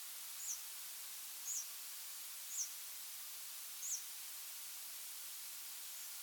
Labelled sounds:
Hawfinch (Coccothraustes coccothraustes)
- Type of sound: nocturnal flight call
- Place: Baix Llobregat (near Esplugues de Llobregat), Barcelona, Catalunya, Spain
- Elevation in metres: 130
- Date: 2021-10-23 03:00